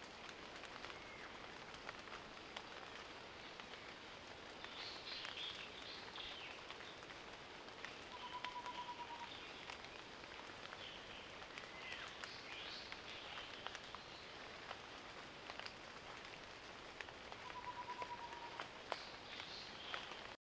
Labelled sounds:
Chestnut-winged Babbler (Cyanoderma erythropterum)
- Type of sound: call